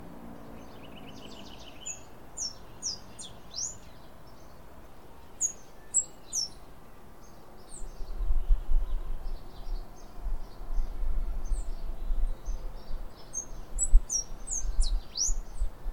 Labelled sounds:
Orange-headed Tanager (Thlypopsis sordida)
- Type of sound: song
- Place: Resende, Rio de Janeiro, Brazil
- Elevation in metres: 800
- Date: 2021-09-24 6:20